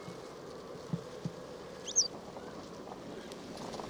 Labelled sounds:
Western Yellow Wagtail (Motacilla flava)
- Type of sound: call, flight call
- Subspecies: iberiae
- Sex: male
- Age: adult
- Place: Moray, Scotland, United Kingdom
- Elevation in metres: 10
- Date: 2023-05-24 19:30
- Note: Single flight call from an apparent vagrant ssp Iberiae, photos of bird on eBird